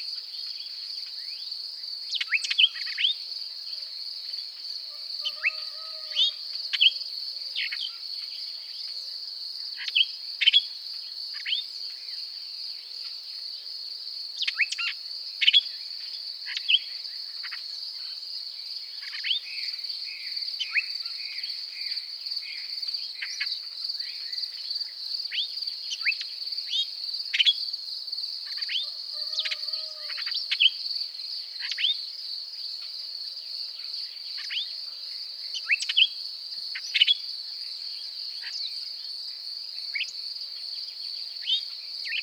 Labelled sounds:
Hooded Oriole (Icterus cucullatus)
- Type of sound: dawn song